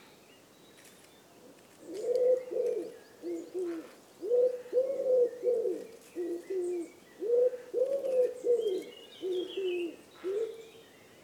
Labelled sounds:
Common Wood Pigeon (Columba palumbus)
- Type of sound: song